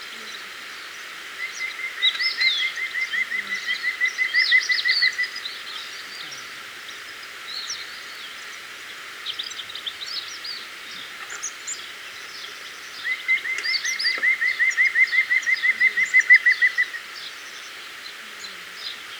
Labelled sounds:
Iberian Green Woodpecker (Picus sharpei)
- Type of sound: song
- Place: Canal Colector del Este, La Janda, Barbate, Spain
- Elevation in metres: 100
- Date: 2022-04-01 08:30
- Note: Thanks to Jordi Calvet for solving these mysteries!